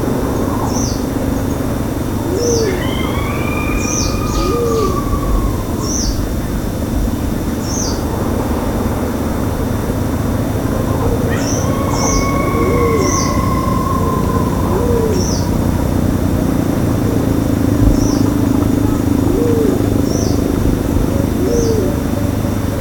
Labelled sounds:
Philippine Megapode (Megapodius cumingii)
- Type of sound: song